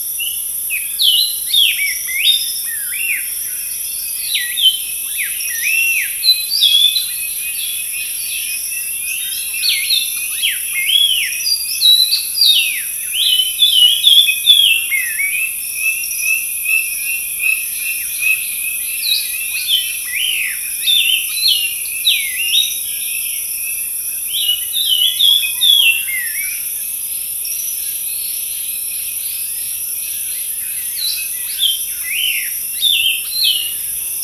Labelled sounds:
Spot-throat (Modulatrix stictigula)
- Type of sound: song
- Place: Kisinga Rugaro Forest Reserve (aka - Kisinga Lugano), Tanzania
- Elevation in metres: 2160
- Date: 1992-02-08 06:16